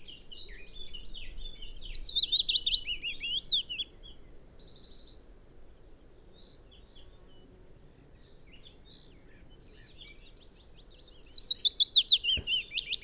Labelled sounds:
Willow Warbler (Phylloscopus trochilus)
- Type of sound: song